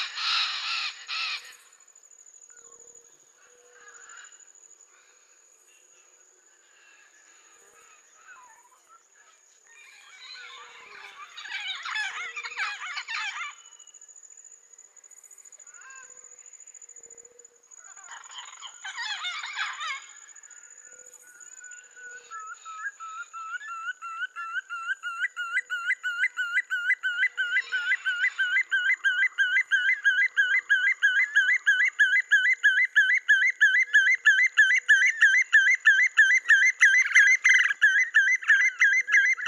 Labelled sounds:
Chestnut-fronted Macaw (Ara severus)
- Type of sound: call